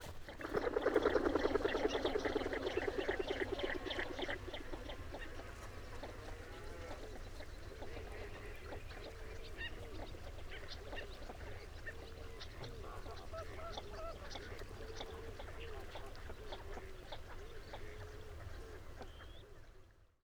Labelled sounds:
Northern Shoveler (Spatula clypeata)
- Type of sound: call, flight call
- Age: adult
- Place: La Mancha (near Miguel Esteban), Toledo, Castile-La Mancha, Spain
- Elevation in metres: 650
- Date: 2023-03-12 17:30
- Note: Flock of ducks swiming on a lagoon and flying